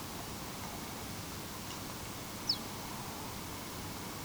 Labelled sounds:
Ortolan Bunting (Emberiza hortulana)
- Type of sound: flight call, nocturnal flight call
- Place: Arrondissement de Tulle (near Lagarde-Marc-la-Tour), Corrèze, Nouvelle-Aquitaine, France
- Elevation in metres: 500
- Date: 2021-09-05 05:30